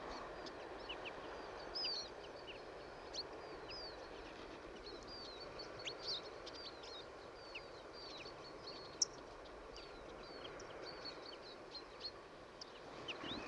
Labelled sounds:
Eurasian Siskin (Spinus spinus)
- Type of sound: flight call
- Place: Sääre, Saaremaa Parish, Saare maakond, Estonia
- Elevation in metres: 0
- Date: 2020-07-10 06:00